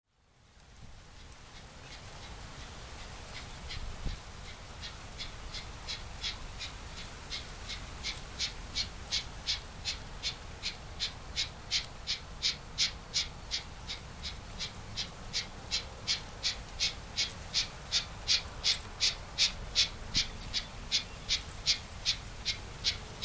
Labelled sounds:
Red-legged Partridge (Alectoris rufa)
- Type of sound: alarm call, flight call
- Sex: female, male
- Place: Cologne, Provincia di Brescia, Lombardia, Italy
- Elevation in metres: 170
- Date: 2017-06-12 07:48
- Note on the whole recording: Alarm calls of a pair approaching, then flight calls